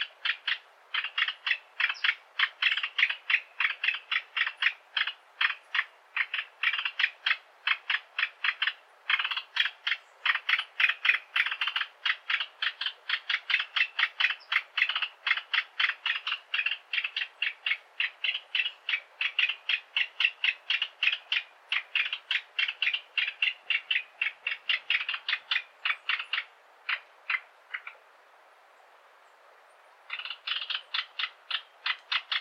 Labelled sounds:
Plain-tailed Wren (Pheugopedius euophrys)
- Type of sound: call